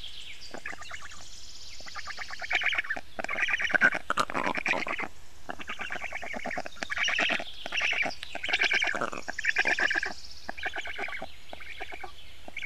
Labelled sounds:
Black Stork (Ciconia nigra)